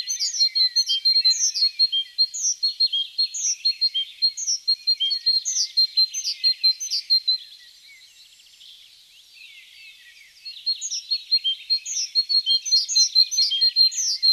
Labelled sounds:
Great Tit (Parus major)